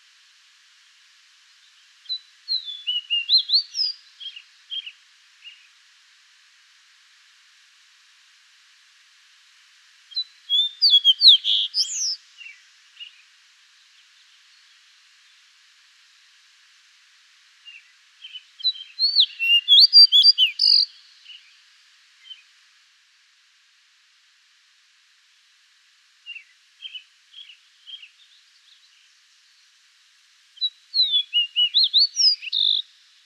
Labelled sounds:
Slate-colored Fox Sparrow (Passerella schistacea)
- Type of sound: song